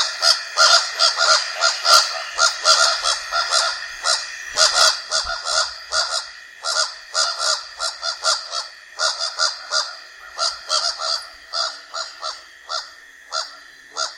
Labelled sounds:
Long-billed Crow (Corvus validus)
- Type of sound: call